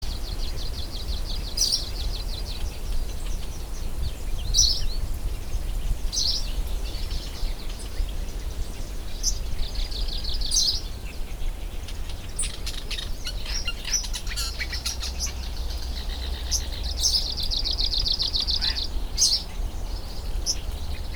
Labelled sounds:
Two-barred Warbler (Phylloscopus plumbeitarsus)
- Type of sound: call
- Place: Sibirtsevo, Chernigovskiy rayon, Primorskiy kray, Russian Federation
- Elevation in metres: 70
- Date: 2015-05-22 10:00